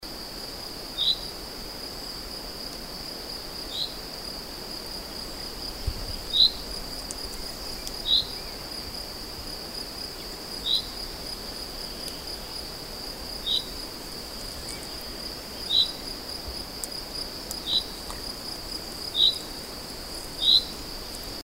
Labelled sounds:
Common Chaffinch (Fringilla coelebs)
- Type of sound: call
- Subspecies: coelebs
- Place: Domaine du Rey, Lignairolles, France
- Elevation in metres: 300
- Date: 2011-05-09